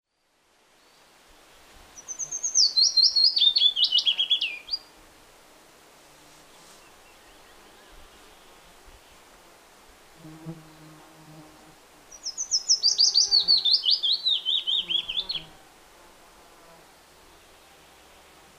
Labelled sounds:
Willow Warbler (Phylloscopus trochilus)
- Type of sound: song
- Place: Ławki Swamp, Biebrza National Park, Podlaskie Voivodeship, Poland
- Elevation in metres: 100
- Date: 2017-06-22 16:00
- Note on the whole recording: habitat: shrubs on wetland